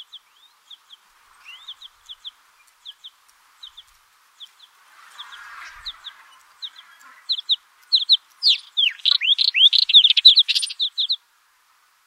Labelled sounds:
Isabelline Wheatear (Oenanthe isabellina)
- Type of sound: song